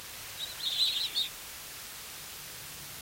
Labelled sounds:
Grey-crowned Rosy Finch (Leucosticte tephrocotis)
- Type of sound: call
- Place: Babb, Glacier County, Montana, United States
- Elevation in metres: 1600
- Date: 2017-10-27 17:02